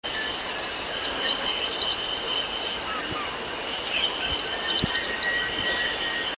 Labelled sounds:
Yellow-chinned Sunbird (Anthreptes rectirostris)
- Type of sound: song
- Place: Kakum National Park, Ghana
- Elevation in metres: 100
- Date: 2010-03-03
- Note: A somewhat distant bird singing from the canopy recorded while capturing Chocolate-backed Kingfisher